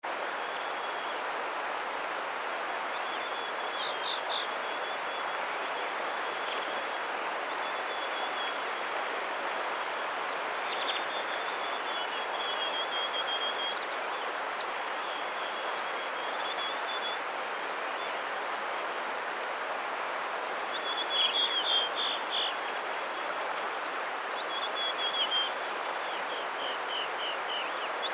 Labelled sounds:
Rufous Sibia (Heterophasia capistrata)
- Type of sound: alarm call, call, song
- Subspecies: bayleyi
- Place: Paro Chuu, Bhutan
- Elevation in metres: 2400
- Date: 2012-11-03 08:30
- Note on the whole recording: A large group seen next to the river, started on both sides then moved across as one big group